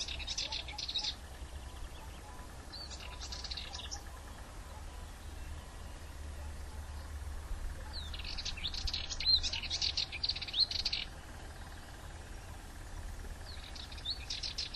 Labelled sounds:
Sardinian Warbler (Curruca melanocephala)
- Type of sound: song